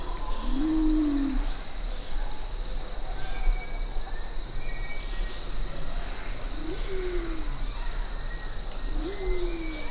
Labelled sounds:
Torresian Imperial Pigeon (Ducula spilorrhoa)
- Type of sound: call
- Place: Bagaman Island, Calvados Chain, Milne Bay Province, Papua New Guinea
- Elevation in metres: 15
- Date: 2009-11-05 06:35